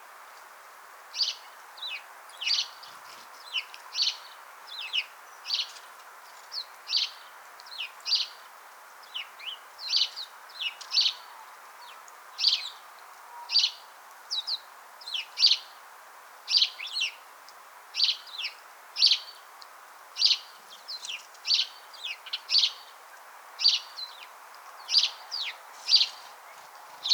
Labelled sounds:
House Sparrow (Passer domesticus)
- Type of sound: call
- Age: adult
- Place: Straumsbukta SNI, Norway
- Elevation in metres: 10
- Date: 2021-04-25 06:00